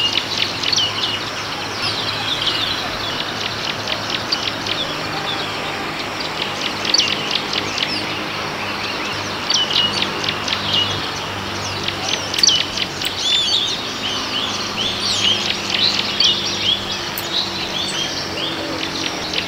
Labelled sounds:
Tawny-flanked Prinia (Prinia subflava)
- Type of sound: song